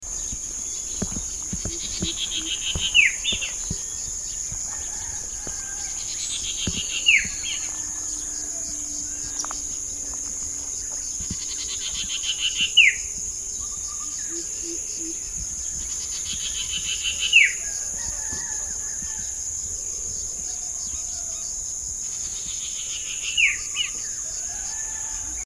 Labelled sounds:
Common Iora (Aegithina tiphia)
- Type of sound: song
- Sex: male
- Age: adult
- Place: Kinabatangan District (near Kinabatangan), Bahagian Sandakan, Sabah, Malaysia
- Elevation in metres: 10
- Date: 2022-05-28 06:00